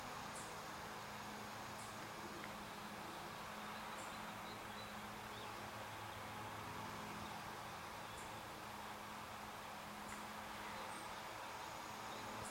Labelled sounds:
Chipping Sparrow (Spizella passerina)
- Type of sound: call
- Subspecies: passerina
- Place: Relative's yard, Briarcliff Manor, New York, United States
- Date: 2013-07-30 13:00